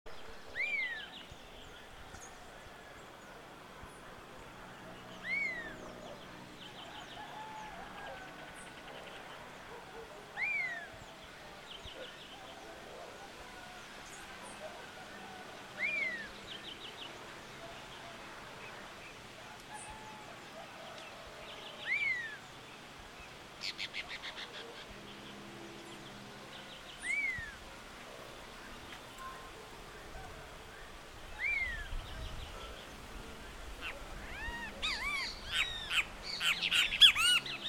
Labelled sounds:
Large Elaenia (Elaenia spectabilis)
- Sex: male
- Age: adult
- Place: Foz do Iguaçu, Foz do Iguaçu, Paraná, Brazil
- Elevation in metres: 180
- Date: 2020-09-20 06:45